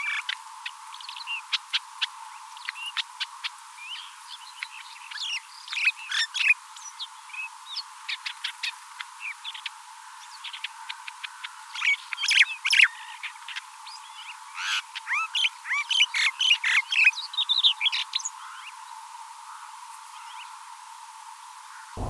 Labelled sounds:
Common Myna (Acridotheres tristis)
- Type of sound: song